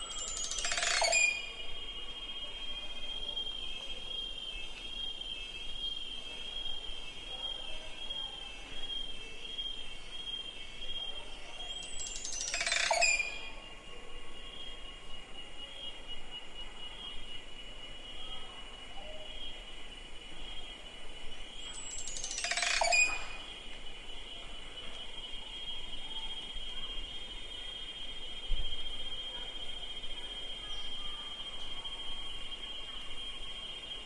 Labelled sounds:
Olive Oropendola (Psarocolius bifasciatus)
- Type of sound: song